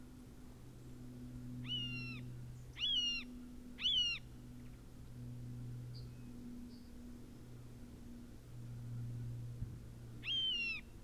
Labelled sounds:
Common Buzzard (Buteo buteo)
- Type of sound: call
- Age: juvenile
- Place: Ryedale District (near Weaverthorpe), North Yorkshire, England, United Kingdom
- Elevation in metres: 120
- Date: 2015-08-06 06:15